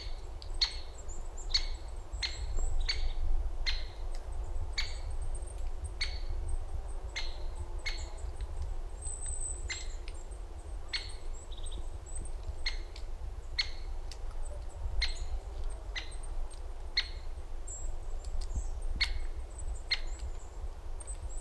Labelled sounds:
Great Spotted Woodpecker (Dendrocopos major)